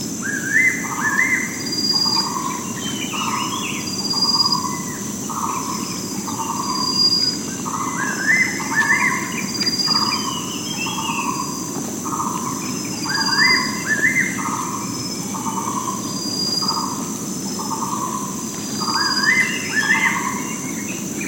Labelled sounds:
Fairy Pitta (Pitta nympha)
- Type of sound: song
- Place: Linnei Township, Yunlin County, Taiwan
- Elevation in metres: 190
- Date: 2013-04-30 09:30